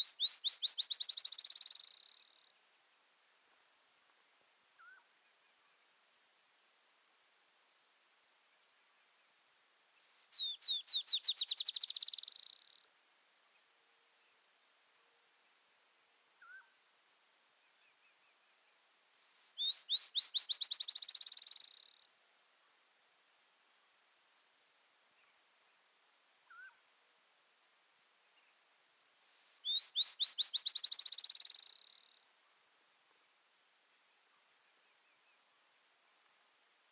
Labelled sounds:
Black-chinned Sparrow (Spizella atrogularis)
- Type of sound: song